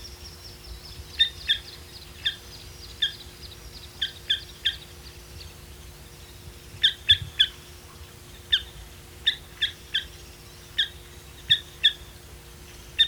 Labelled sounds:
Zimmer's Tapaculo (Scytalopus zimmeri)
- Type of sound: call